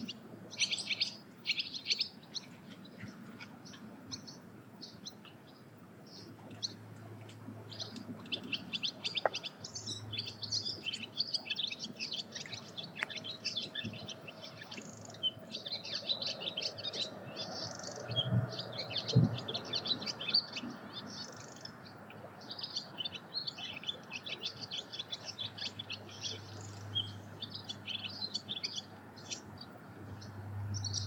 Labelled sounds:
Barn Swallow (Hirundo rustica)